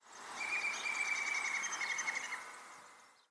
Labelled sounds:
Iberian Green Woodpecker (Picus sharpei)
- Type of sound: song
- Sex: male
- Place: Colina do Sagrado Coração de Jesus, São Vicente, Braga, Portugal
- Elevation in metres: 240
- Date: 2022-02-23 11:40